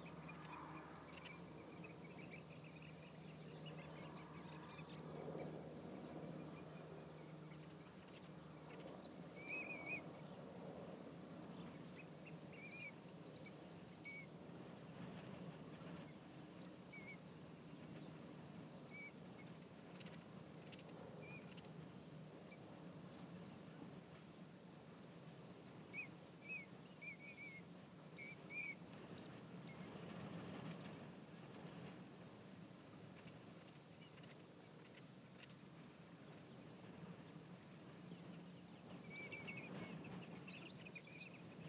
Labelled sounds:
Eurasian Teal (Anas crecca)
- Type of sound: call